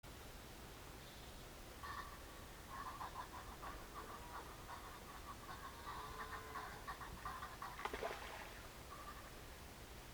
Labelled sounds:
Common Pheasant (Phasianus colchicus)
- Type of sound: call
- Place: Damchik, Kamyzyaksky District, Astrakhan Oblast, Russian Federation
- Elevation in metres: -30
- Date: 2021-09-29 07:00